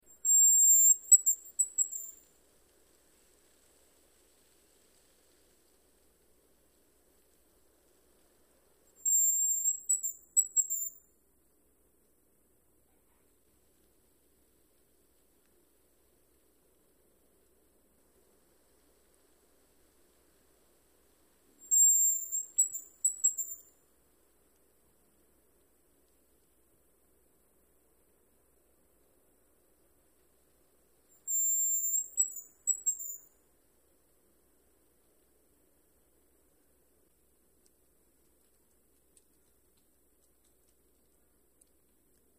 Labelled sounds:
Hazel Grouse (Tetrastes bonasia)
- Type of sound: song
- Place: Tivedens National Park, Västergötland, Sweden
- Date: 2007-10-07